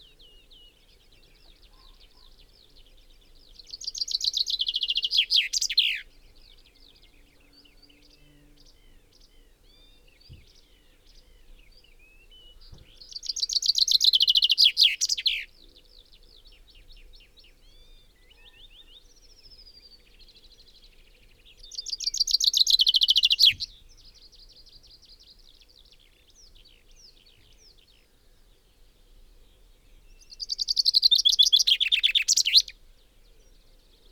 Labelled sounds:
Common Chaffinch (Fringilla coelebs)
- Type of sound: song